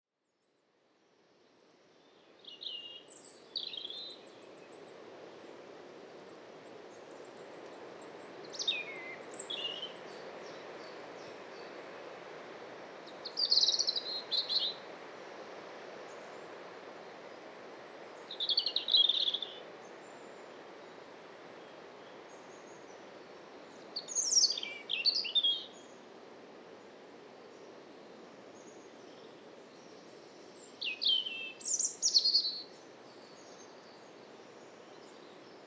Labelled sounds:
European Robin (Erithacus rubecula)
- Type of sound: song
- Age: adult
- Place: Arrondissement de Rennes (near Paimpont), Ille-et-Vilaine, Brittany, Station biologique de Paimpont (SBP) étang d'en-Haut, France
- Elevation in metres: 160
- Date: 2023-04-15 10:30
- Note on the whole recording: In the wind